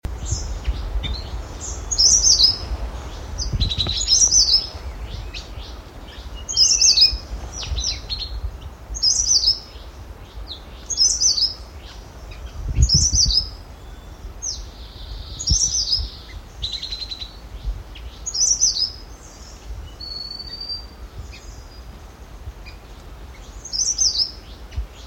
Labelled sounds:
Davison's Leaf Warbler (Phylloscopus intensior)
- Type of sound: song
- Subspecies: muleyitensis
- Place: Doi Inthanon, Km 37 jeep track, Thailand
- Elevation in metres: 1900
- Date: 1994-12-30 09:00
- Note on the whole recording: No modification